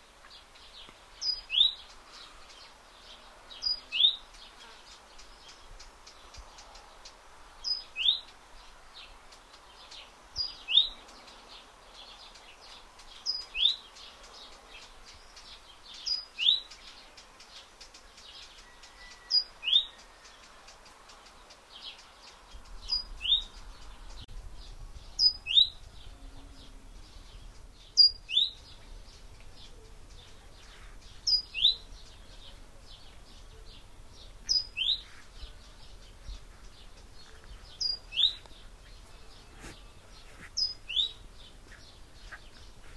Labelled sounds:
Great Tit (Parus major)
- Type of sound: call